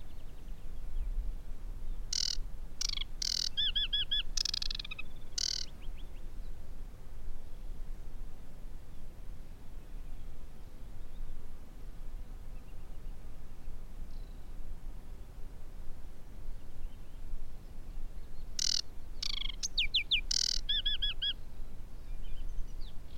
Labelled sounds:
Aquatic Warbler (Acrocephalus paludicola)
- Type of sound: song